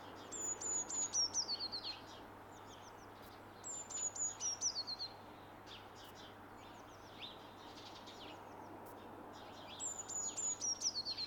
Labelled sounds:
Eurasian Blue Tit (Cyanistes caeruleus)